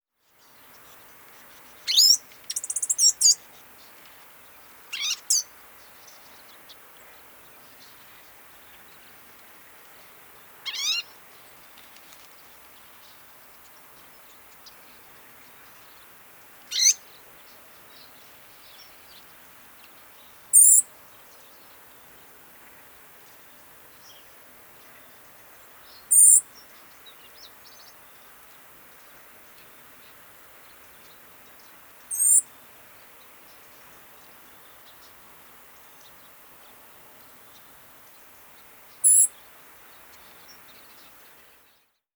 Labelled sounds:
Green-tailed Towhee (Pipilo chlorurus)
- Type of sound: call
- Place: Tijuana Slough NWR, trail from south end of 5th street, Imperial Beach, California, United States
- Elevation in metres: 0
- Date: 2023-10-10 05:34